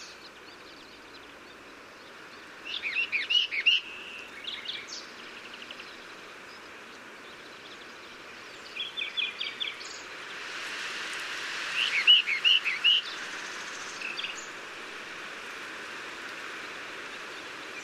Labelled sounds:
Western Orphean Warbler (Curruca hortensis)
- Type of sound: song